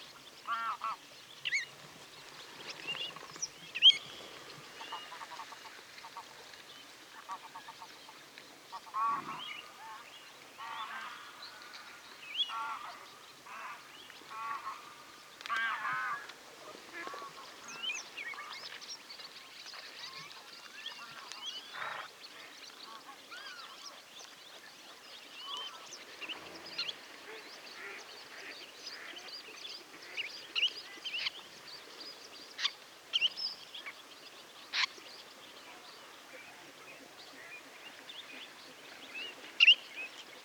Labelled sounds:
Pacific Golden Plover (Pluvialis fulva)
- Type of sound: flight call